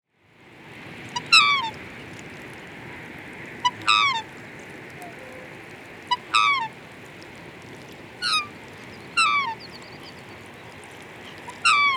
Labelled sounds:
Black Swan (Cygnus atratus)
- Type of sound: call
- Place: Ansons Bay, Break O'Day Council, Tasmania, Australia
- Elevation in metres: 10
- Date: 2020-11-21 10:00